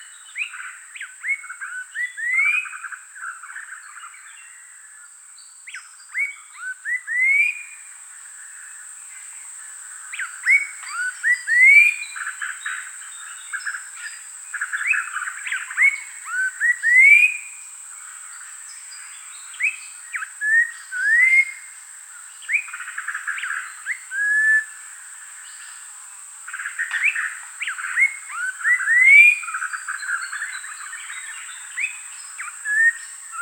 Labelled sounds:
Tanzanian Illadopsis (Illadopsis distans)
- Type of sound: call, song
- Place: Jozani Forest NP, Kusini, Unguja South Region, Tanzania
- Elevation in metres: 20
- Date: 2021-01-08 07:16